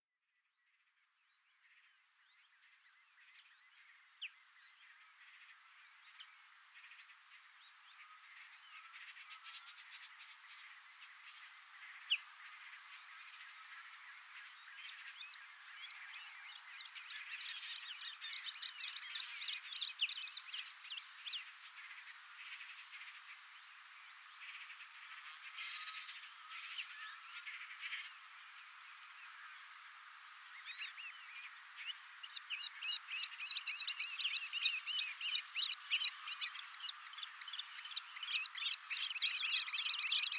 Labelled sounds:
Biscutate Swift (Streptoprocne biscutata)
- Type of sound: flight call, song
- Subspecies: biscutata
- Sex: female, male, uncertain
- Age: adult
- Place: Parque Geodesico - Chapada dos Guimaraes, Brazil
- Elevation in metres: 700
- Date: 2019-11-13 09:00
- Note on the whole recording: I sat near the cliff's limit at Parque Geodesico, Chapada dos Guimaraes. I recorded a flock of Biscutate swift whom appeared in front of me several times. I recorded using XY Microphone array and a digital recorder in 32bit/ 96kHz